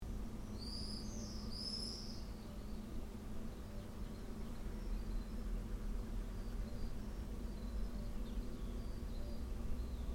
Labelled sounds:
Common Swift (Apus apus)
- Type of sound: song
- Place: Trögden, Uppsala län, Sweden
- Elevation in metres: 10
- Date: 2019-06-29 22:20